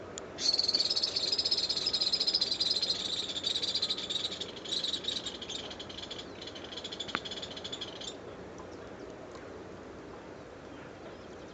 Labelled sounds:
Bogota Rail (Rallus semiplumbeus)
- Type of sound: song
- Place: Humedal Jaboque, Bogotá, Colombia
- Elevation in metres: 2500
- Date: 2016-04-08 08:00